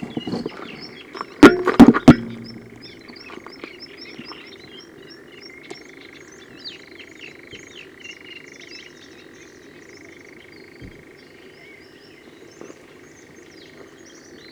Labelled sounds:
European Nightjar (Caprimulgus europaeus)
- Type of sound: song